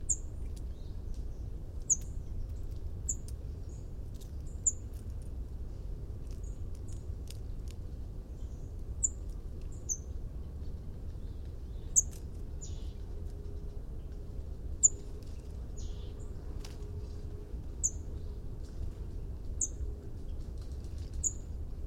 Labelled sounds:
Mexican Chickadee (Poecile sclateri)
- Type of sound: call
- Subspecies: sclateri
- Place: Mex DF entrance Desierto de los Leones, Mexico
- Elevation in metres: 2900
- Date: 2015-11-12 10:00